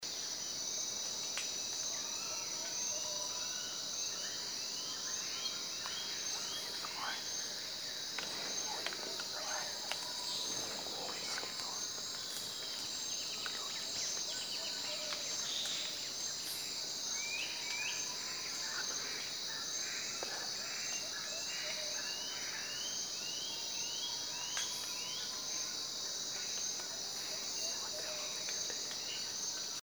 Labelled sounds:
Grey Antwren (Myrmotherula menetriesii)
- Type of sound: song
- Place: Belterra, PA - Bacia 261, Brazil
- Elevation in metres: 261
- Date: 2010-10-24 6:41